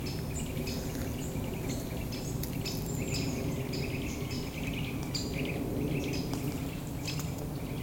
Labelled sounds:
Eurasian Nuthatch (Sitta europaea)
- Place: Bavent, Calvados, Normandie, France
- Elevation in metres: 10
- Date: 2022-01-27 08:00
- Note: Je cherche a identifier les cris rapides en arrière plan. Il m a semblé que 2 Pic mar se poursuivaient